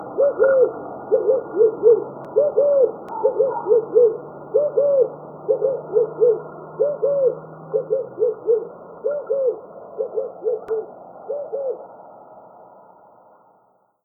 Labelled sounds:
Red-eyed Dove (Streptopelia semitorquata)
- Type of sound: call
- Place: Klerksdorp, Southern DC, North West, South Africa
- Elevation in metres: 1300
- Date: 2019-02-24 05:00
- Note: Calling in Garden